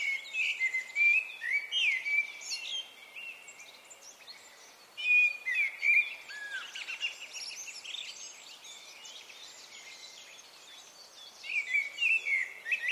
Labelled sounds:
Common Blackbird (Turdus merula)
- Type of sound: song